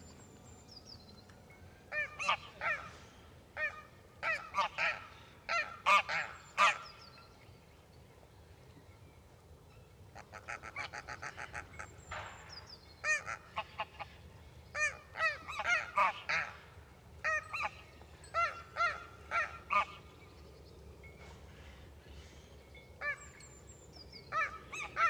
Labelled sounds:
Greylag Goose (Anser anser)